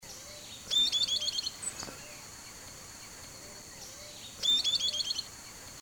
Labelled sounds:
Southern Beardless Tyrannulet (Camptostoma obsoletum)
- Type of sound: call
- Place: Finca San Jorge, Morelia/Caquetá, Colombia
- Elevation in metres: 240
- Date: 2021-04-25 07:00